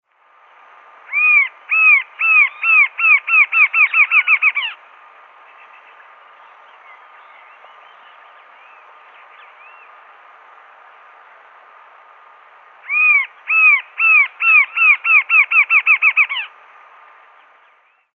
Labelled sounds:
Rufous-capped Antshrike (Thamnophilus ruficapillus)
- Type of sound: song
- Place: Ita Pyta, Caaguazu, Paraguay
- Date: 2001-08-10